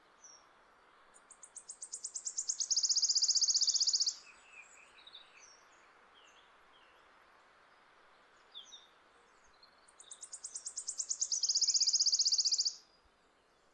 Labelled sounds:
Wood Warbler (Phylloscopus sibilatrix)
- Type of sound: song